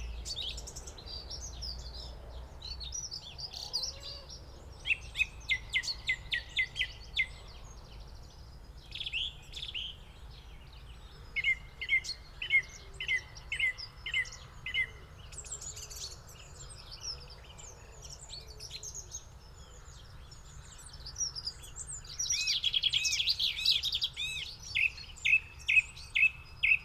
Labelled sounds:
Song Thrush (Turdus philomelos)
- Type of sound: song